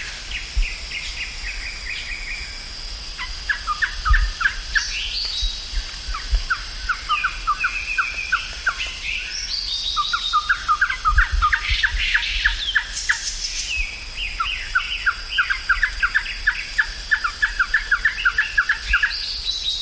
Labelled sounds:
Grey-cheeked Tit-Babbler (Mixornis flavicollis)